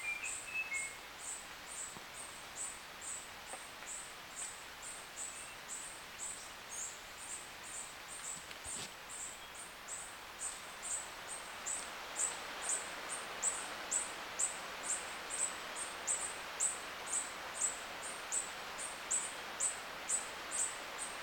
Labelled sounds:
Tawny-bellied Hermit (Phaethornis syrmatophorus)